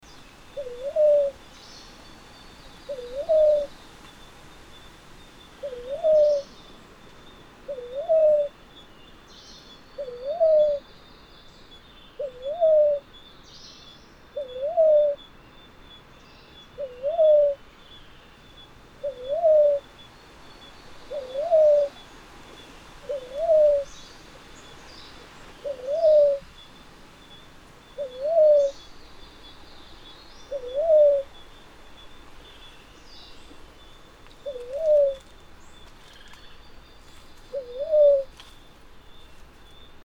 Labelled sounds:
Purplish-backed Quail-Dove (Zentrygon lawrencii)
- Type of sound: song
- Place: Las Heliconias Lodge, Volcan Tenorio, Alajuela, Costa Rica
- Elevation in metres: 800
- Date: 2011-02-22 06:00
- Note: natural song from close range